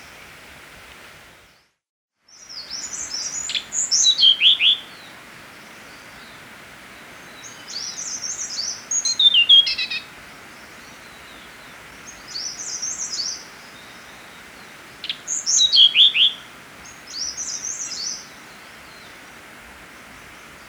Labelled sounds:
Blue-throated Blue Flycatcher (Cyornis rubeculoides)
- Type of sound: song